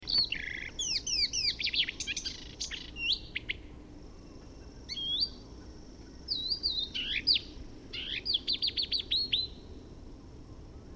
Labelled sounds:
Marsh Warbler (Acrocephalus palustris)
- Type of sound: song
- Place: Västtomten, Stenum, Västra Götaland County, Sweden
- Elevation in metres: 120
- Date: 2007-05-23 04:30